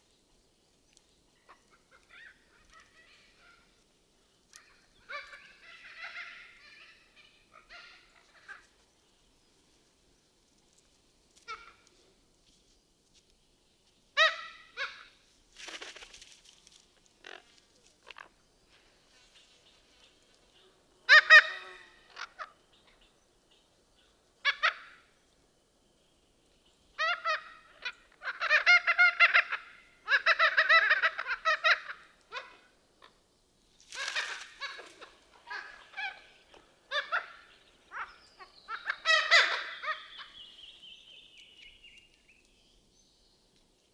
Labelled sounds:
Maroon-fronted Parrot (Rhynchopsitta terrisi)
- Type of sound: call